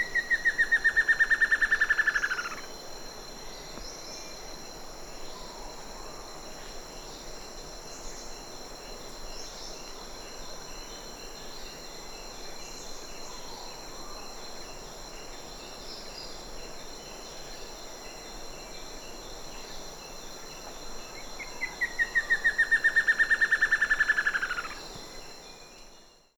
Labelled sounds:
Scarlet-rumped Trogon (Harpactes duvaucelii)
- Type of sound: song